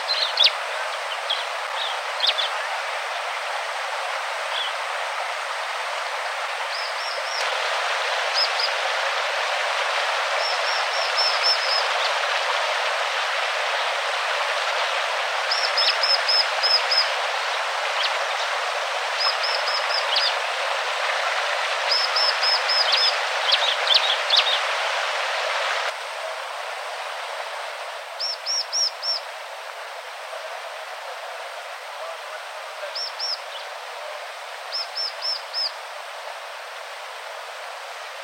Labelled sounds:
Bar-winged Prinia (Prinia familiaris)
- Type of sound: song